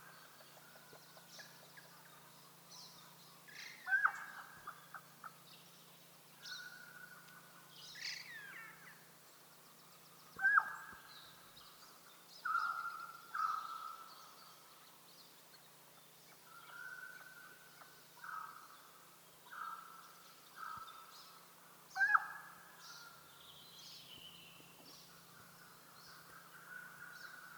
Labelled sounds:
Mountain Quail (Oreortyx pictus)